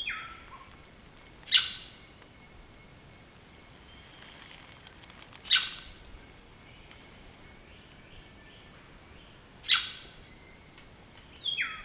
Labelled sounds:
Tooth-billed Bowerbird (Scenopoeetes dentirostris)
- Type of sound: song